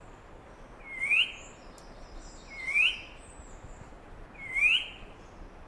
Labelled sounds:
Brehm's Tiger Parrot (Psittacella brehmii)
- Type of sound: call
- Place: below Kumul Lodge, Enga province, Papua New Guinea
- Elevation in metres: 2500
- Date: 2011-07-02
- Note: From Saxony Trail near Kumul Lodge